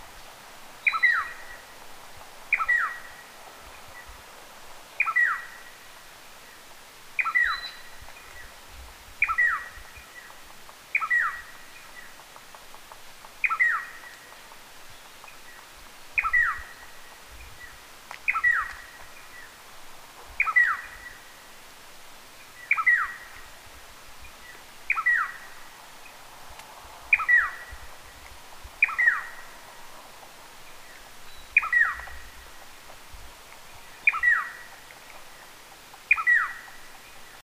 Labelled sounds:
Rosy Thrush-tanager (Rhodinocichla rosea)
- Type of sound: song